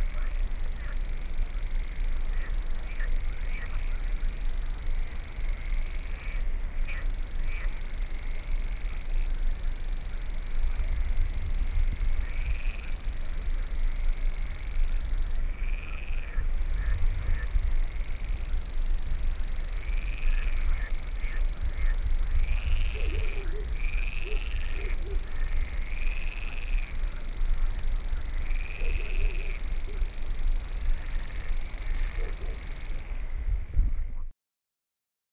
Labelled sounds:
Common Grasshopper Warbler (Locustella naevia)
- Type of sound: song